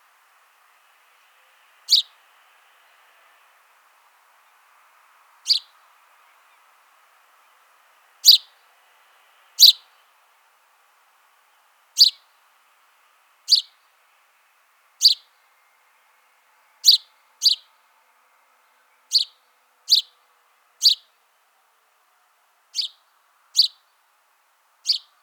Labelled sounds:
House Sparrow (Passer domesticus)
- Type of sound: song